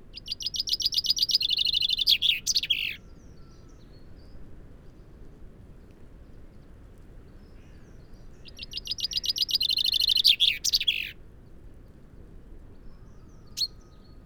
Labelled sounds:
Common Chaffinch (Fringilla coelebs)